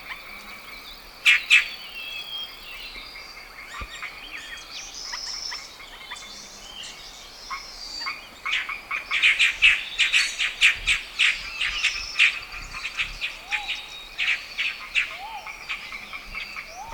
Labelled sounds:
Northern Golden Bulbul (Hypsipetes longirostris)
- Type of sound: call